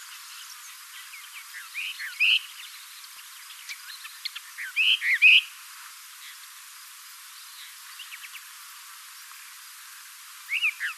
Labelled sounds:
Western Orphean Warbler (Curruca hortensis)
- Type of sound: song